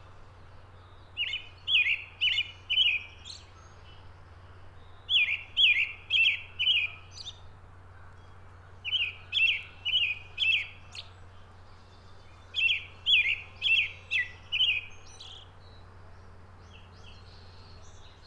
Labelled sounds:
American Robin (Turdus migratorius)
- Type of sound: song